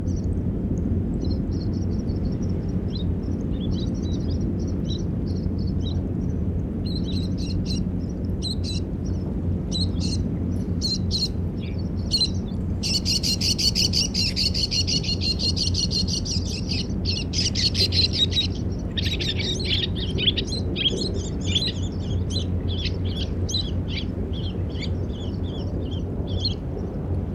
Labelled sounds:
Little Tern (Sternula albifrons)
- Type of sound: call
- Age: adult, juvenile
- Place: Pulau Ubin, Singapore
- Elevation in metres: 0
- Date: 2021-08-14 09:03
- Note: Adult feeding juvenile